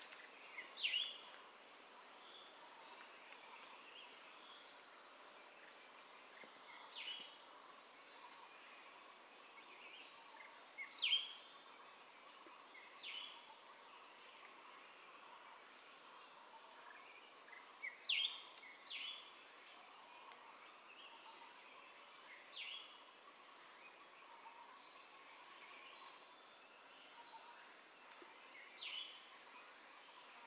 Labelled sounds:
Black-crested Bulbul (Rubigula flaviventris)
- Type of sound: call
- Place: Thailand
- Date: 2023-03-20 08:00